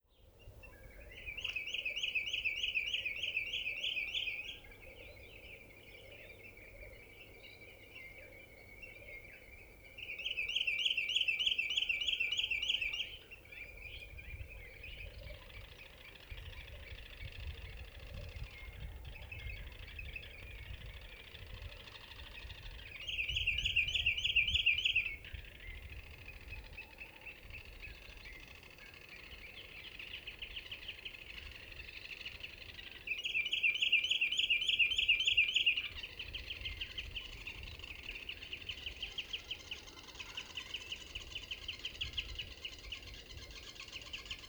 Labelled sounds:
Wood Sandpiper (Tringa glareola)
- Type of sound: call, song
- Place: Vithatten, Skellefteå, Västerbottens län, Sweden
- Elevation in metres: 320
- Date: 2019-05-20 23:30